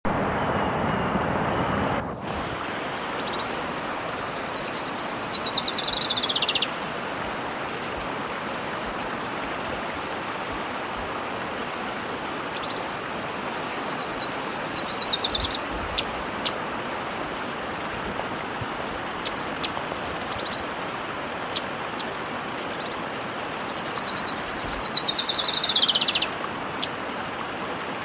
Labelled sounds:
Pale-legged Warbler (Myiothlypis signata)
- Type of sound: song
- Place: Manu Road below Pillahuata, Peru
- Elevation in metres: 2600
- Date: 2003-11-14